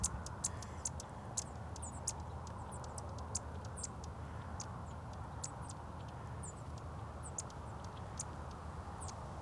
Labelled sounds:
LeConte's Sparrow (Ammospiza leconteii)
- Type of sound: call, flight call
- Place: 10 (near Robeline), Natchitoches Parish, Louisiana, United States
- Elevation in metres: 30
- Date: 2014-12-21 07:31
- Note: Fol XC217433 Chips, flight/locative calls, included- among other fairly close SASP doing same